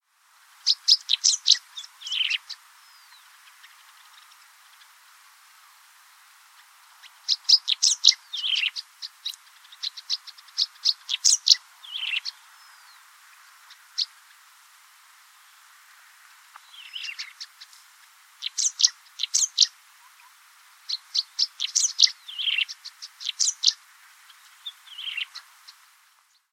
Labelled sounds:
Levaillant's Cisticola (Cisticola tinniens)
- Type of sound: call
- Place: Riet River, near Port Alfred, Eastern Cape, South Africa
- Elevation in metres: 10
- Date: 2018-03-03 09:37
- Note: Two birds calling on the edge of a reedbed